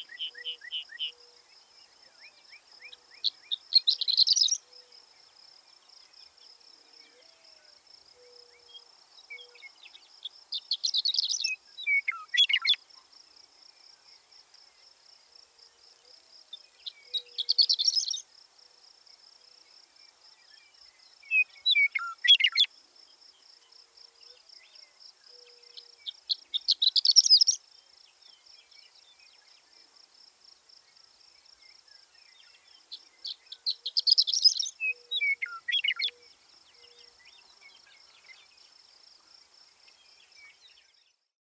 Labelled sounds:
Horned Lark (Eremophila alpestris)
- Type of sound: song